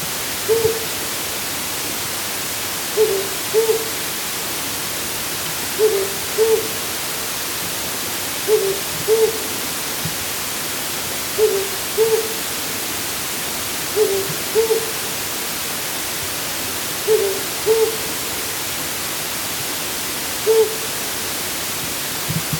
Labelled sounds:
Flammulated Owl (Psiloscops flammeolus)
- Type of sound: song